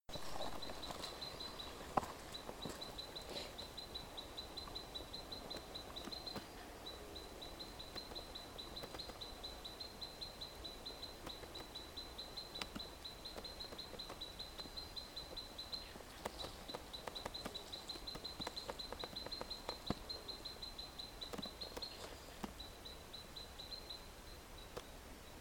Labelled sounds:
Collared Bush Robin (Tarsiger johnstoniae)
- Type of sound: alarm call
- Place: Dasyueshan Forest Reserve, Taiwan
- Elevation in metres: 2200
- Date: 2020-02-03 15:30